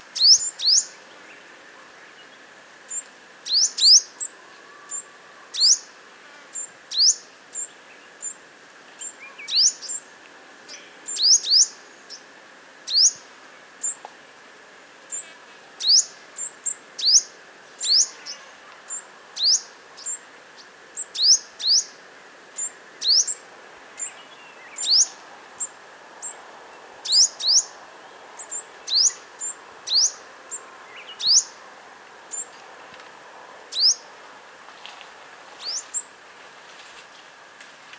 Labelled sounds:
Olive-backed Sunbird (Cinnyris jugularis)
- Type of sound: call
- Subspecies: flammaxillaris
- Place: Tambon Khlong Lan Phatthana, Amphoe Khlong Lan, Chang Wat Kamphaeng Phet, Thailand
- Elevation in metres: 150
- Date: 2014-03-05 17:30